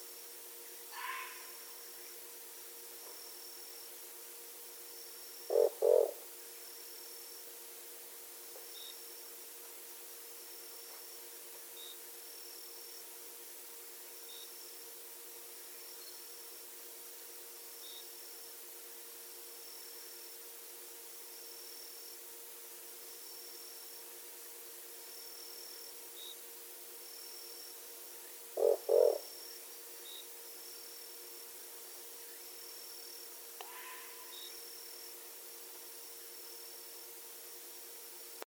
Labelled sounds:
Chaco Owl (Strix chacoensis)
- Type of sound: song